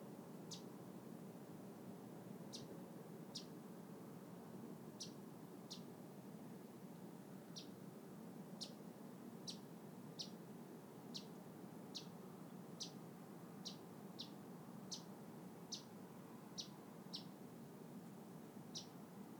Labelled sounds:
American Yellow Warbler (Setophaga aestiva)
- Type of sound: call
- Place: Arcata, Humboldt County, California, United States
- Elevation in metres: 0
- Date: 2015-09-06 06:43